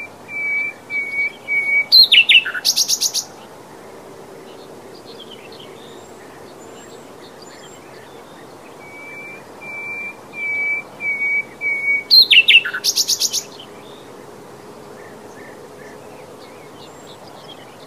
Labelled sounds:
Common Nightingale (Luscinia megarhynchos)
- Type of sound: song